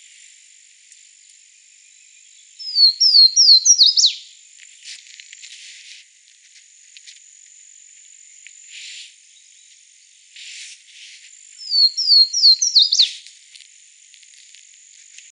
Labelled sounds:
Swainson's Warbler (Limnothlypis swainsonii)
- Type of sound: song